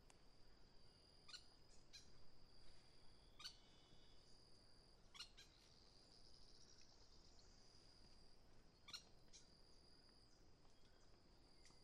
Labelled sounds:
Striped Treehunter (Thripadectes holostictus)
- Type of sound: call